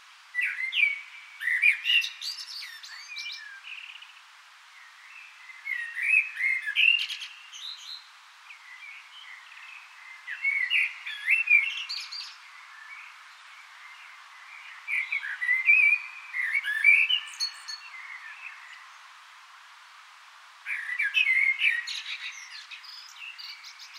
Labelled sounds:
Common Blackbird (Turdus merula)
- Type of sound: song